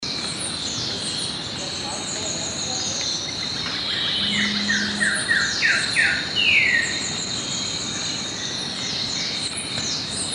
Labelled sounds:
Amazonian Umbrellabird (Cephalopterus ornatus)
- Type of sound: song
- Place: Napo: 3 km NW Guagua Sumaco, Ecuador
- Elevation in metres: 1260
- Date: 1996-08-27 06:05